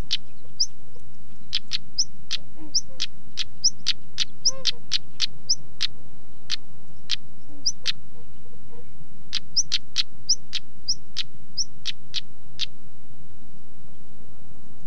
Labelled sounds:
European Stonechat (Saxicola rubicola)
- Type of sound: call